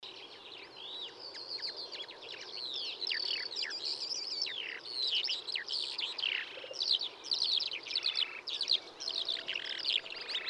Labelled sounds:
Calandra Lark (Melanocorypha calandra)
- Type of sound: song, song in flight
- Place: L'Anoia (near Veciana), Barcelona, Catalunya, Spain
- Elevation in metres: 750
- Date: 2018-06-05 16:30